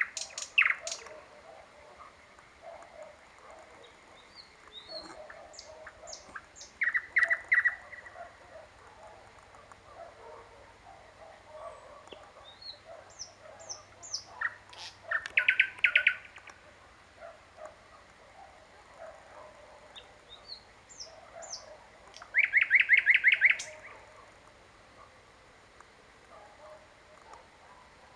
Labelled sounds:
Thrush Nightingale (Luscinia luscinia)
- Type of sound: song